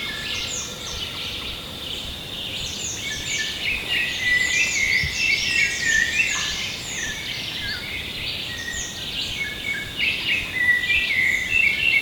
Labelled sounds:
Rufous-bellied Thrush (Turdus rufiventris)
- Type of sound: song